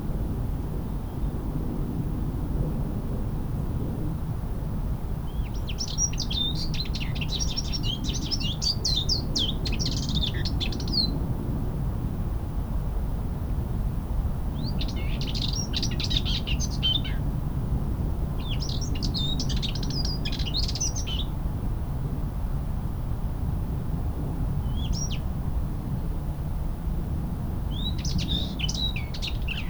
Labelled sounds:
Eastern Subalpine Warbler (Curruca cantillans)
- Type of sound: song